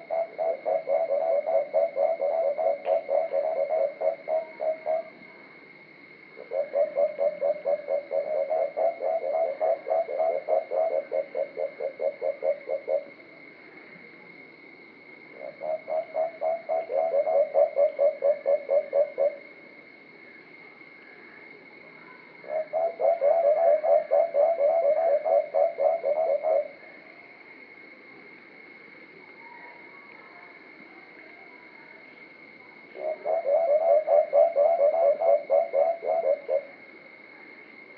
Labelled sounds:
Alor Boobook (Ninox plesseni)
- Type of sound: song